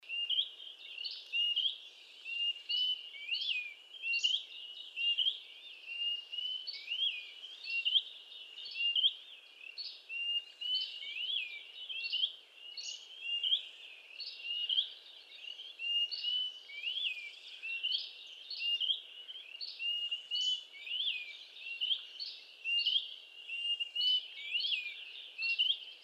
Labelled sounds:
Greater Pewee (Contopus pertinax)
- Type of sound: dawn song
- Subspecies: pertinax
- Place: Mesa El Campanero, Yécora, Sonora, Mexico
- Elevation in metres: 2100
- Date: 2018-05-17 05:11
- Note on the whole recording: individual no 1 recorded today; different individual from any recorded yesterday morning